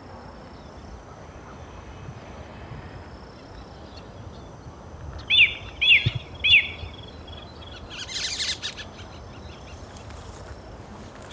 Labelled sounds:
White-collared Blackbird (Turdus albocinctus)
- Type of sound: song